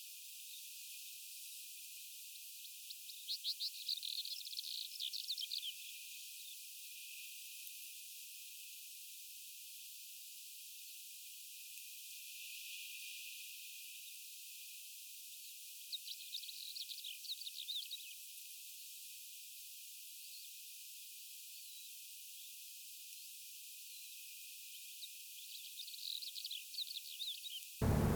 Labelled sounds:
Greater Short-toed Lark (Calandrella brachydactyla)
- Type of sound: song